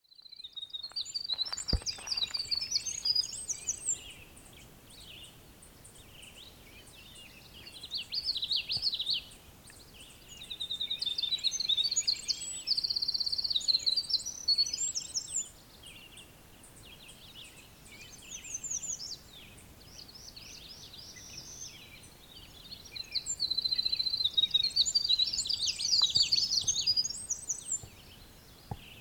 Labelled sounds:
Winter Wren (Troglodytes hiemalis)
- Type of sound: song
- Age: adult
- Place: Groove Pine Road at Stream, Canada
- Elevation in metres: 0
- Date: 2020-07-05 07:14